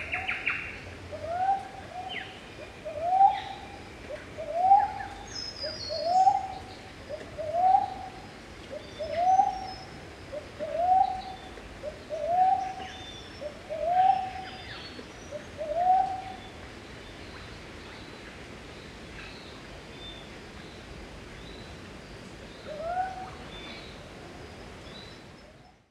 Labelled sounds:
Brown Cuckoo-Dove (Macropygia phasianella)
- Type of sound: song